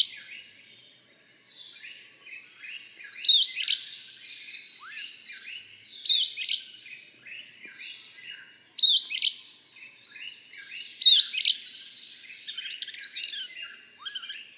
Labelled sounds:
Sulphur-bellied Flycatcher (Myiodynastes luteiventris)
- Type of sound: dawn song